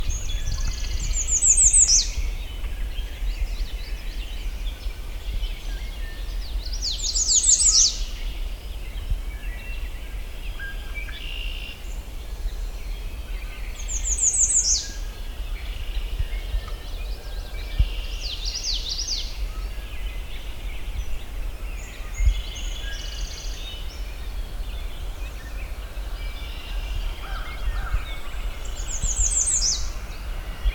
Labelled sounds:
American Redstart (Setophaga ruticilla)
- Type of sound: song
- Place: Michigan, Port Huron SGA, United States
- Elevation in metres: 250
- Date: 2008-05-16 10:00
- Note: After Second-year male